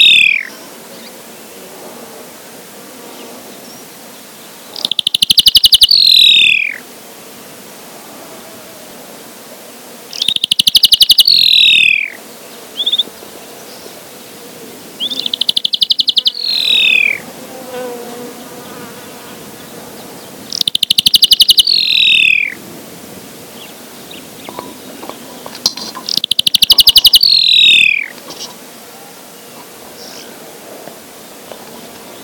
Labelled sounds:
African Rock Pipit (Anthus crenatus)